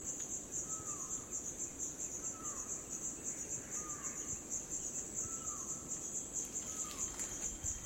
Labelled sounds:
Congo Serpent Eagle (Circaetus spectabilis)
- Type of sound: call
- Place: Parc National du Banco, Ivory Coast
- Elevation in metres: 30
- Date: 2016-04-26 08:00